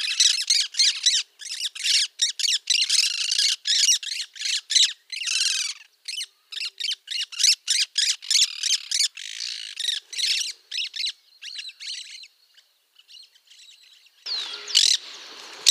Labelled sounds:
Cliff Parakeet (Myiopsitta luchsi)
- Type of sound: call